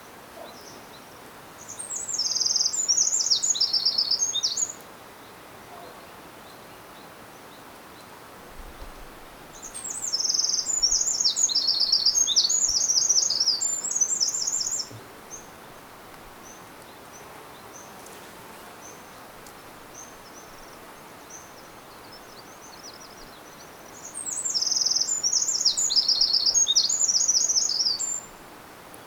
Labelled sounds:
Eurasian Wren (Troglodytes troglodytes)
- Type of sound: song